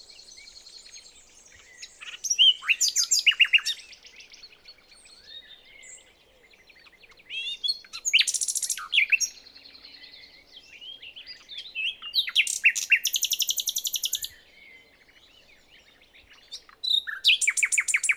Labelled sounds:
Common Nightingale (Luscinia megarhynchos)
- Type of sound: song